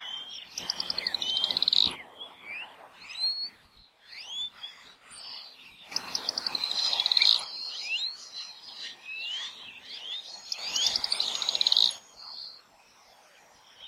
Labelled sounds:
Fork-tailed Flycatcher (Tyrannus savana)
- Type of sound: call
- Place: Ciudad del Saber, Panama
- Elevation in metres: 30
- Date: 2015-03-24 06:00